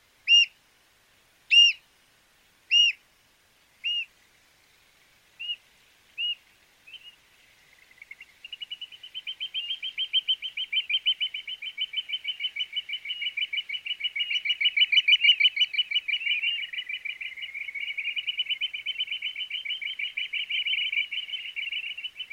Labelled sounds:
Blackish Oystercatcher (Haematopus ater)